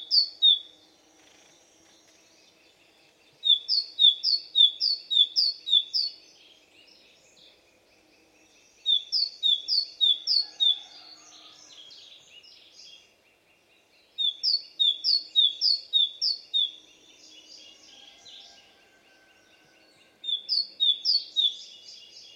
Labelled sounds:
Japanese Tit (Parus minor)
- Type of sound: song